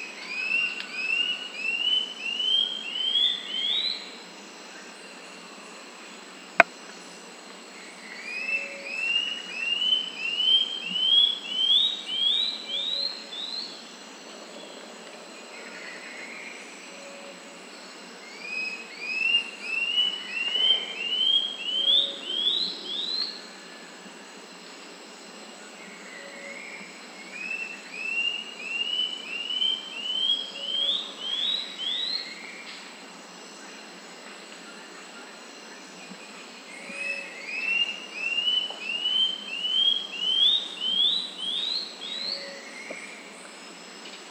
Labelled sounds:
Common Scale-backed Antbird (Willisornis poecilinotus)
- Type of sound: song